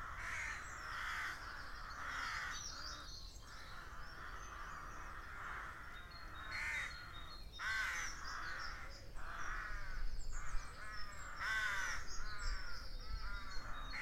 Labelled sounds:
Rook (Corvus frugilegus)
- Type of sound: call